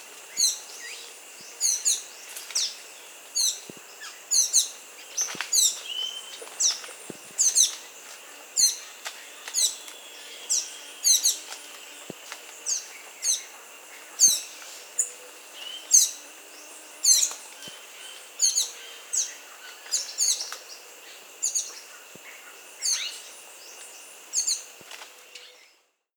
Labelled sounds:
Orange-crowned Oriole (Icterus auricapillus)
- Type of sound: call
- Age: juvenile
- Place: Mana Dulce, Cundinamarca, Colombia
- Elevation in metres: 380
- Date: 2020-06-07 09:00